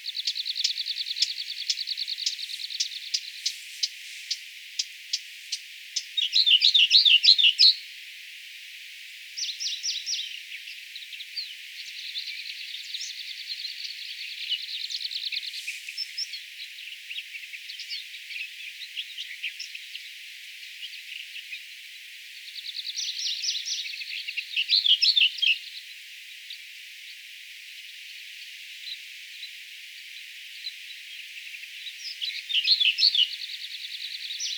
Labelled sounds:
Dusky Warbler (Phylloscopus fuscatus)
- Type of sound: song